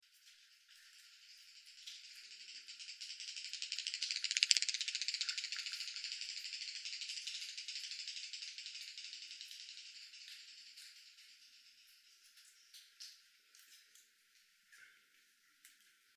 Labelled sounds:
Atiu Swiftlet (Aerodramus sawtelli)
- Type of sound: sonar clicking
- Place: Anatakitaki Cave, Atiu, Cook Islands, New Zealand
- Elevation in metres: 20
- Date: 2012-07-31 16:09
- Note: Sonar clicking of a bird flying into the darkness of the breeding cave. All Atiu Swiftlets I encountered outside the cave unfortunately remained totally silent. Big Thanks to Marshall and James from Atiu Tours for taking some extra care to make recording possible. Recording equipment: Telinga Pro 7 Stereo Dat Mic, Sound devices 702